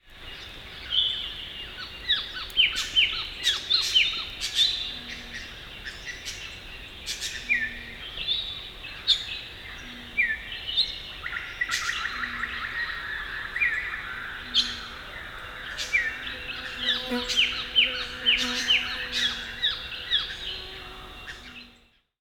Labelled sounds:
Yellow-tufted Honeyeater (Lichenostomus melanops)
- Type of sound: call, song
- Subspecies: melanops
- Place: Coorongooba campground, Wollemi NP, New South Wales, Australia
- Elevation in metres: 280
- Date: 2019-03-04 06:00
- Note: Two song phrases, along with typical harsh 'chap' calls and single note whistles. The lower-pitched descending 'pew' whistles in this cut are the calls of White-naped Honeyeater (Melithreptus lunatus)